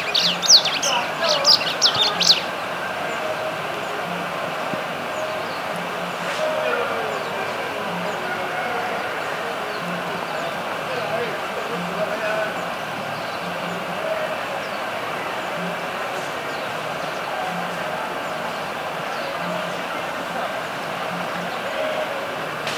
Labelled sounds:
Lemon-breasted Canary (Crithagra citrinipectus)
- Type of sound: song